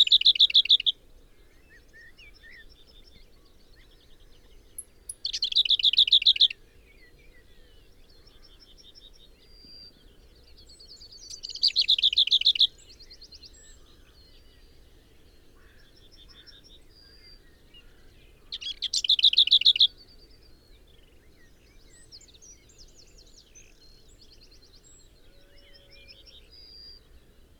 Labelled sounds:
Lesser Whitethroat (Curruca curruca)
- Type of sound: song